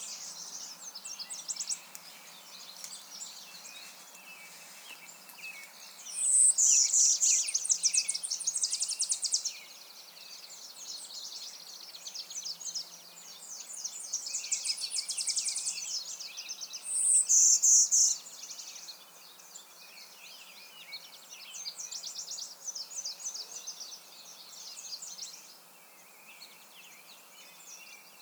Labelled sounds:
Golden-winged Warbler (Vermivora chrysoptera)
- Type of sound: song